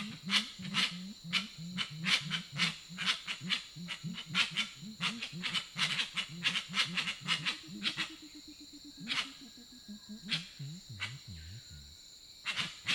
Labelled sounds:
Grey-winged Trumpeter (Psophia crepitans)